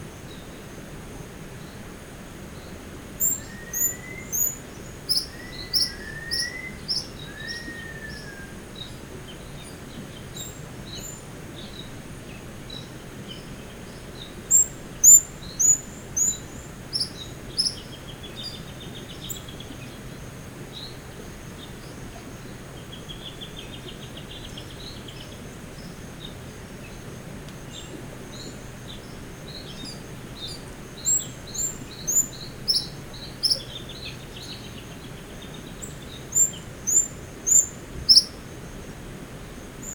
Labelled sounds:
Scaly-breasted Hummingbird (Phaeochroa cuvierii)
- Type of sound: song